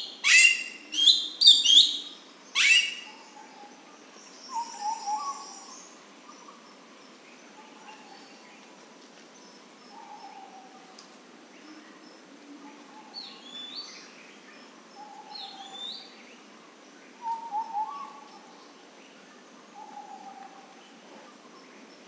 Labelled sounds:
Indochinese Green Magpie (Cissa hypoleuca)
- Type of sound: call